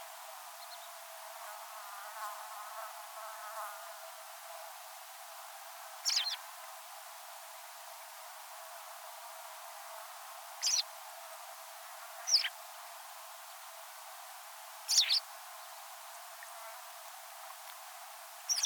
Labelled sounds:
White Wagtail (Motacilla alba)
- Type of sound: call